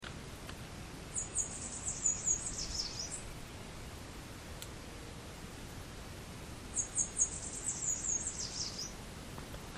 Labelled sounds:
Bananaquit (Coereba flaveola)
- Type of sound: song
- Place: PARNA da Lagoa do Peixe, Tavares, Rio Grande do Sul, Brazil
- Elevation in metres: 0
- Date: 2011-09-21 08:00